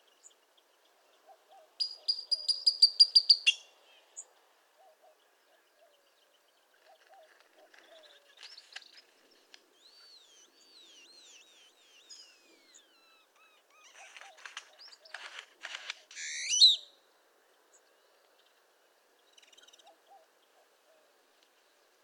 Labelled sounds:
Great-tailed Grackle (Quiscalus mexicanus)
- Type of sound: song